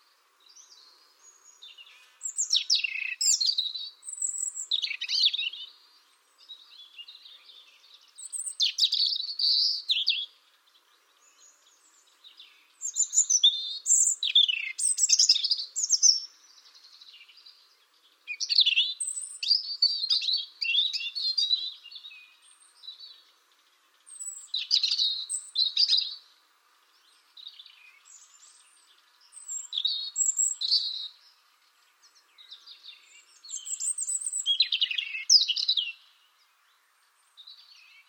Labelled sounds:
European Robin (Erithacus rubecula)
- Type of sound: song